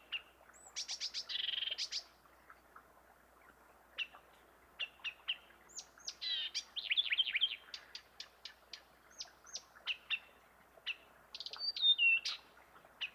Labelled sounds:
Blyth's Reed Warbler (Acrocephalus dumetorum)
- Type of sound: song